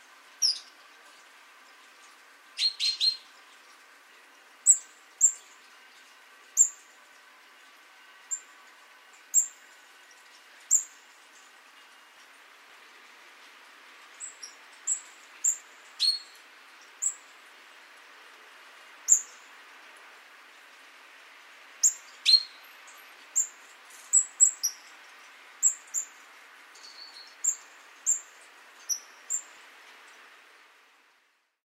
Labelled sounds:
Great Tit (Parus major)
- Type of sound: call